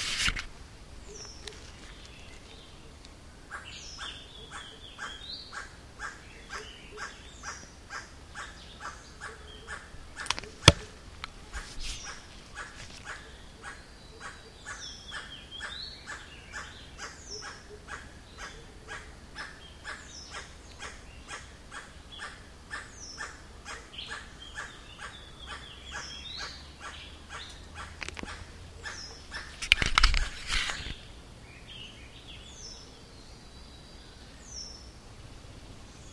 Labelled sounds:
Emerald Toucanet (Aulacorhynchus prasinus)
- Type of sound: song